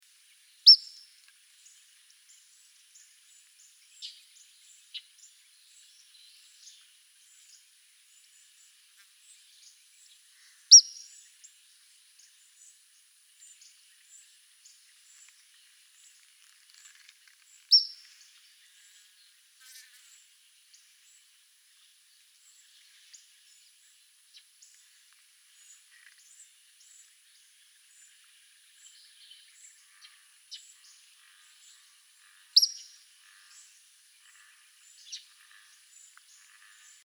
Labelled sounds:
Vermilion Flycatcher (Pyrocephalus obscurus)
- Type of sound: call
- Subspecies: flammeus
- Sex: male
- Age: adult
- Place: San Bernardino National Wildlife Refuge, Cochise County, Arizona, United States
- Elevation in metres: 1100
- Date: 2020-08-30 12:27
- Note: adult male calling from a meter off the ground on a side branch